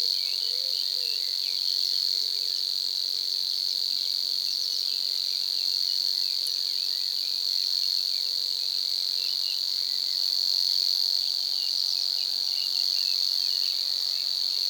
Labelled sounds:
Savi's Warbler (Locustella luscinioides)